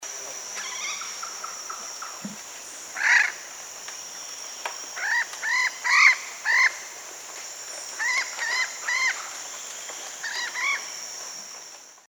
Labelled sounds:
Red-bellied Macaw (Orthopsittaca manilatus)
- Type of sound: flight call
- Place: Pousada Thaimaçu. Rio Cururu, Brazil
- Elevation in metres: 180
- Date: 2003-04-13 06:33
- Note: Terra firme forest. Two birds on mic, another four further off